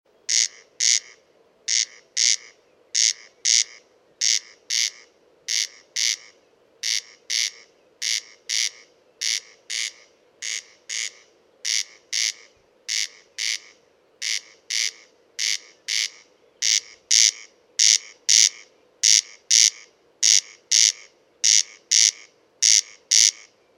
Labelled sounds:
Corn Crake (Crex crex)
- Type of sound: song
- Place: Lierne, Trøndelag, Norway
- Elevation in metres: 340
- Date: 2020-07-03 00:05